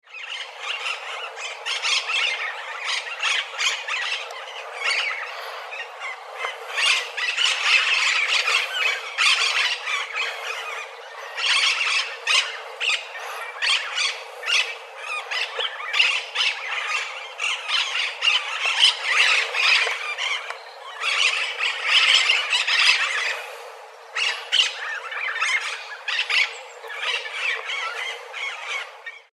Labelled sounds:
Austral Parakeet (Enicognathus ferrugineus)
- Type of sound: song
- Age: adult
- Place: Cunco, Cautín, Araucanía, Chile
- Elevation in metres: 340
- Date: 2019-11-02 08:00